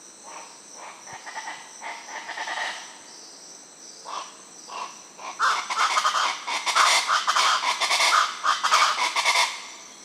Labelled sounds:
Colombian Chachalaca (Ortalis columbiana)
- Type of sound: song
- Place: Rio Claro reserve, San Francisco, Antioquia, Colombia
- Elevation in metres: 320
- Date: 2018-07-12 07:30